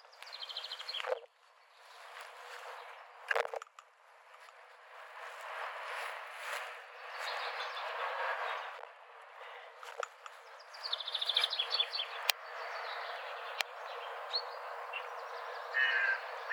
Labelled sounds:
Common Chaffinch (Fringilla coelebs)
- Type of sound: song